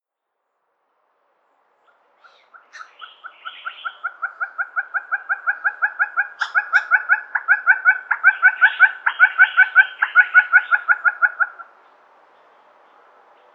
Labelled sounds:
Western Red-billed Hornbill (Tockus kempi)
- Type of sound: song
- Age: adult
- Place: Senegambia Hotel Garden, Gambia
- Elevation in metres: 0
- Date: 2021-11-22 18:19